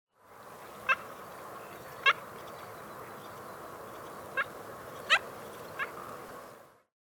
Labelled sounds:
Black Skimmer (Rynchops niger)
- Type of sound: call
- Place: Biolab Road, Canaveral National Seashore, Brevard County, Florida, United States
- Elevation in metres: 0
- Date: 2014-02-11 11:00